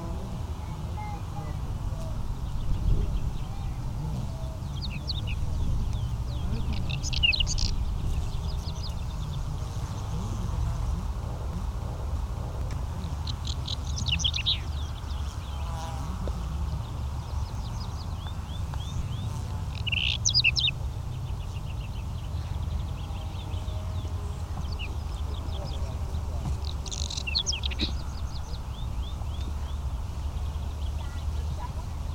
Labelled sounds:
Whinchat (Saxicola rubetra)
- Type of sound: song